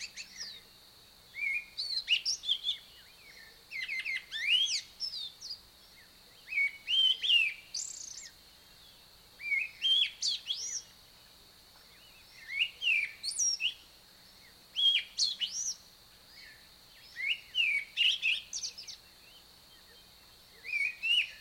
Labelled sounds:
Great Thrush (Turdus fuscater)
- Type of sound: song